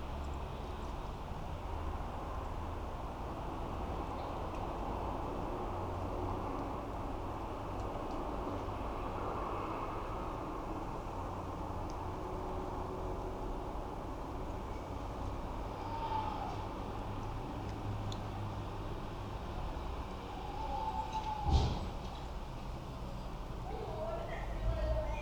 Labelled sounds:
Tawny Owl (Strix aluco)
- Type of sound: song